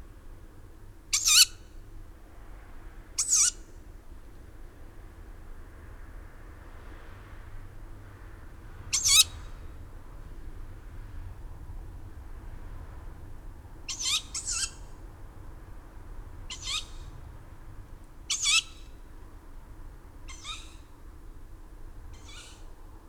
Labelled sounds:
Tawny Owl (Strix aluco)
- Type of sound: call